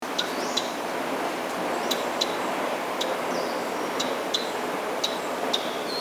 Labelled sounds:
Sulphur-bellied Warbler (Phylloscopus griseolus)
- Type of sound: call
- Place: Matheran, Raigad, Maharashtra, India
- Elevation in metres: 750
- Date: 2014-02-15 10:30
- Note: Evergreen forest of Western Ghats. call is recorded while bird was feeding over the ground